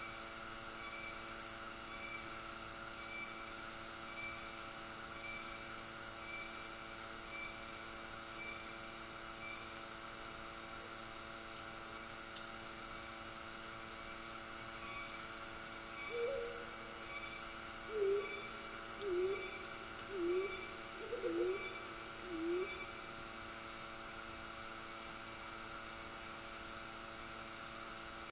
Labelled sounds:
Black-faced Coucal (Centropus melanops)
- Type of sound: song